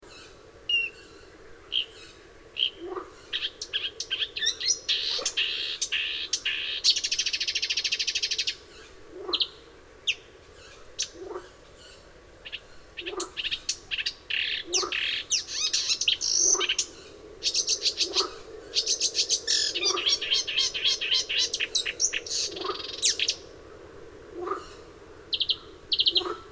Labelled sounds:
Marsh Warbler (Acrocephalus palustris)
- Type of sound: song
- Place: Wolf vilage (wieś Wilków), Poland
- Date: 2012-05-30 00:30